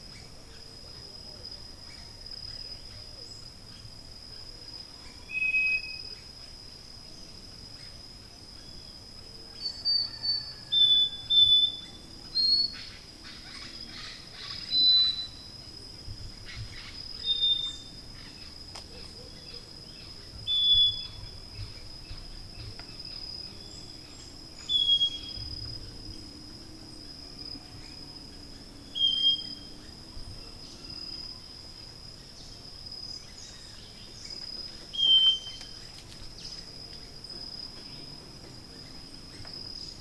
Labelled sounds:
Southern Nightingale-Wren (Microcerculus marginatus)
- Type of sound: song